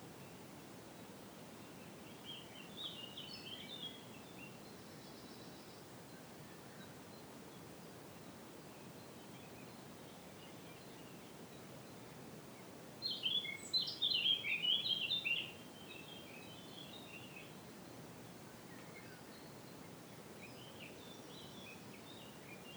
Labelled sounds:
Eurasian Blackcap (Sylvia atricapilla)
- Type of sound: song